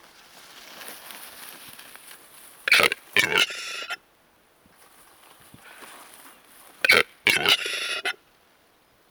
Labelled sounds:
Western Capercaillie (Tetrao urogallus)
- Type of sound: call
- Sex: male
- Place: Great Britain (near Dunphail), Moray, Scotland, United Kingdom
- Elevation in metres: 160
- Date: 2019-05-12 10:30
- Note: Not the exactly location, in way to preserve this population